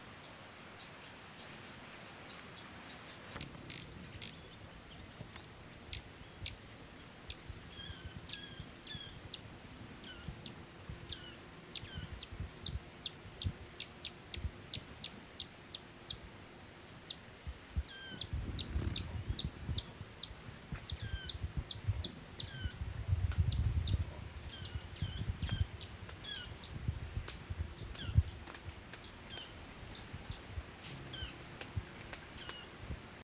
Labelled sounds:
Lesser Violetear (Colibri cyanotus)
- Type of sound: song